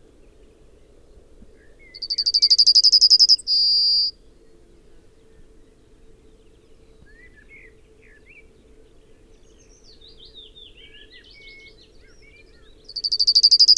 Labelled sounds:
Yellowhammer (Emberiza citrinella)
- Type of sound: song